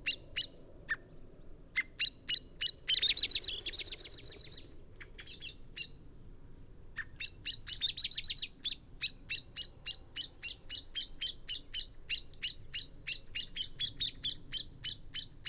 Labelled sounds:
Common Blackbird (Turdus merula)